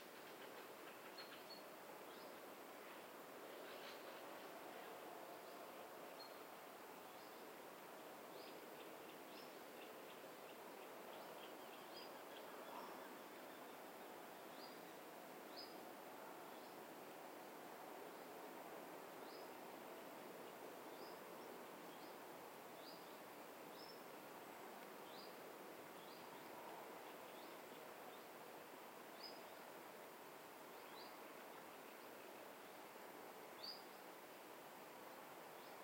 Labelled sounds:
Fieldfare (Turdus pilaris)